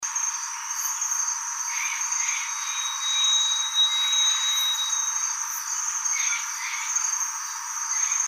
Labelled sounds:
Glossy-mantled Manucode (Manucodia ater)
- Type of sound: song
- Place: Saporkren, Waigeo Selatan, Kabupaten Raja Ampat, Papua Barat, Indonesia
- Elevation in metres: 200
- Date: 2016-09-27 07:00